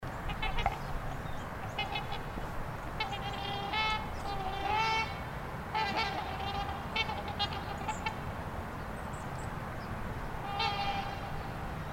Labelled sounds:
Trumpeter Swan (Cygnus buccinator)
- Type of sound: call
- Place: Beaudette Park, Oakland County, Michigan, United States
- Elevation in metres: 280
- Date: 2016-01-08 14:00
- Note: Two swans calling